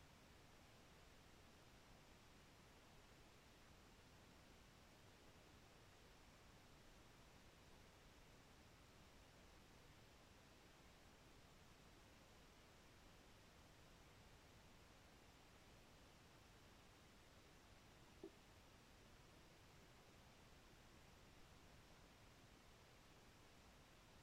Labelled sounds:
Elliot's Storm Petrel (Oceanites gracilis)
- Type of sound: song